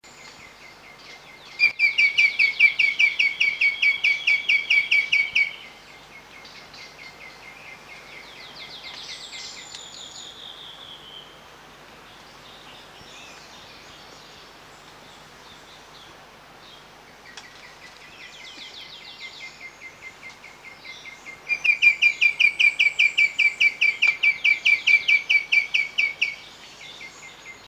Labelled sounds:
Madagascan Wood Rail (Canirallus kioloides)
- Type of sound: song
- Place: Madagascar ca 4.5 km NNE of Perinet, Toamasina Prov., Madagascar
- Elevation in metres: 950
- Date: 2001-11-14